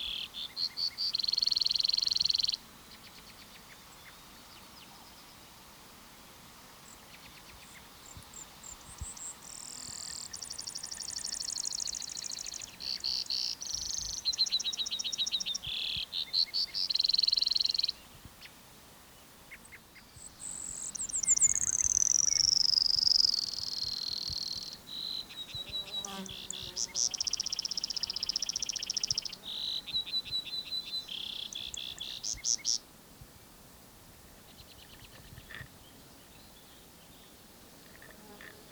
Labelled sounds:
Brewer's Sparrow (Spizella breweri)
- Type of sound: song